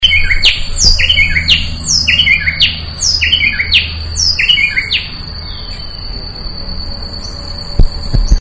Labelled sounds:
Grey-breasted Wood Wren (Henicorhina leucophrys)
- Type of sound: song
- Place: Laguna de Pedro Palo, Cundinamarca, Colombia
- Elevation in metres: 2000
- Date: 2009-08-16 08:00